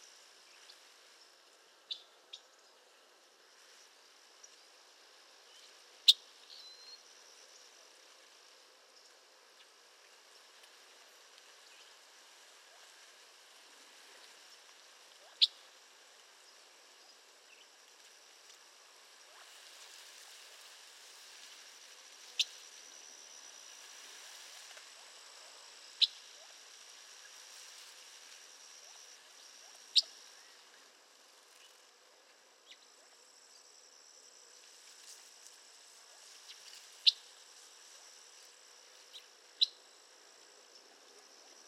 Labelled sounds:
Dickcissel (Spiza americana)
- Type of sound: call